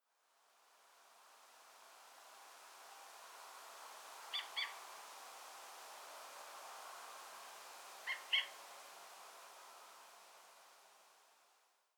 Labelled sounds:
Common Moorhen (Gallinula chloropus)
- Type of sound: nocturnal flight call
- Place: Arnhem, Arnhem, Gelderland, Netherlands
- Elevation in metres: 10
- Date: 2019-10-31 05:08